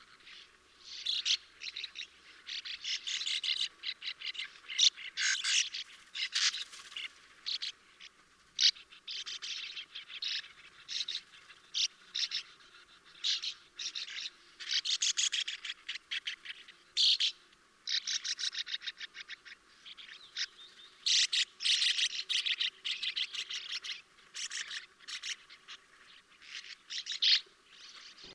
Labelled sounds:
Sand Martin (Riparia riparia)
- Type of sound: call